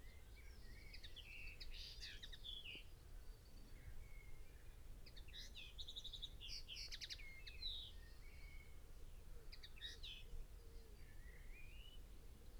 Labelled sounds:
Common Linnet (Linaria cannabina)